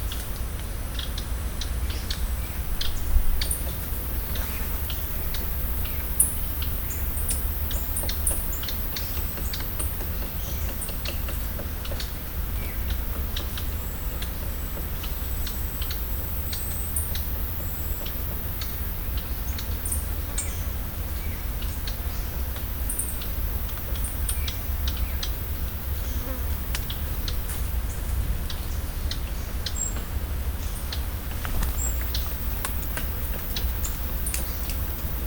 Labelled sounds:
Grey-headed Tanager (Eucometis penicillata)
- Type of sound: call